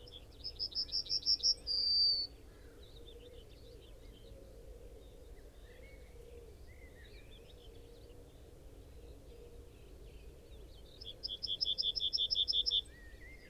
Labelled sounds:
Yellowhammer (Emberiza citrinella)
- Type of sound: song